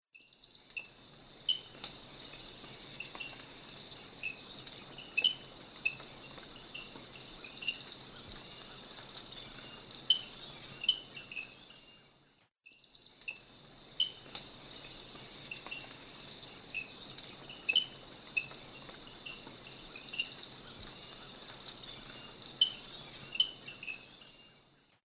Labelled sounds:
Rufous-headed Pygmy Tyrant (Pseudotriccus ruficeps)
- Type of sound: song
- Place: Esmeraldas: Cayapachupa, Cordillera de Toisán, Cotacachi-Cayapas Ecological Reserve, Ecuador
- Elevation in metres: 3000
- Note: Moore et al. 2013: Bird Sounds of Ecuador DVD 2 birds. Looped once